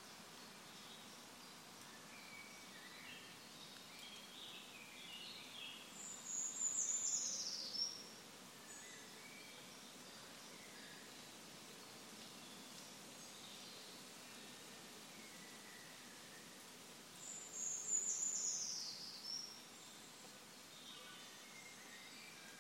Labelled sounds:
Eurasian Treecreeper (Certhia familiaris)
- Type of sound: song